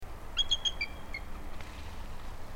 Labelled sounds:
Bald Eagle (Haliaeetus leucocephalus)
- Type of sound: Recorded on a Marantz PMD661 recorder using a Sennheiser ME66 microphone. playback-used:no